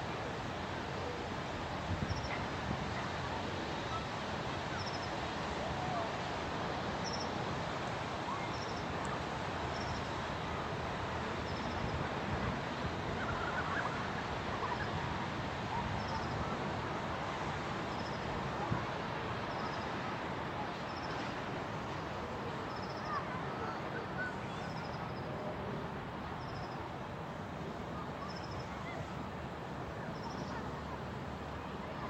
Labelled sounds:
Dunnock (Prunella modularis)
- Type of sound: flight call